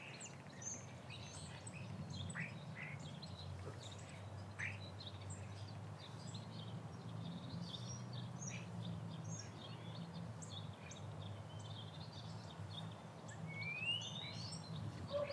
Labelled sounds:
Common Starling (Sturnus vulgaris)